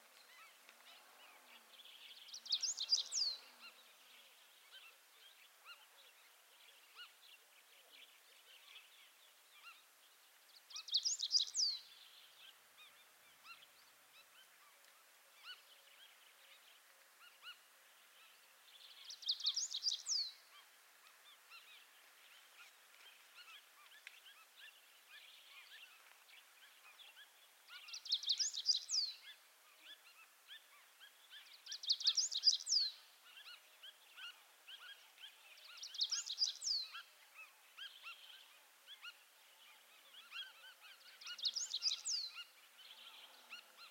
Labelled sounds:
Cinnamon-breasted Bunting (Emberiza tahapisi)
- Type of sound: song
- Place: West Gonja, Northern Region, Ghana
- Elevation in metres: 240
- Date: 2023-01-07 07:30